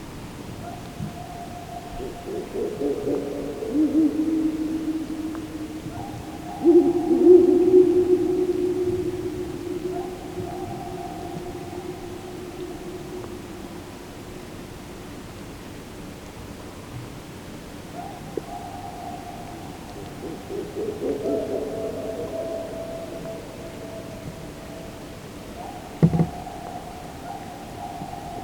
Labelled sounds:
Ural Owl (Strix uralensis)
- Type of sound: song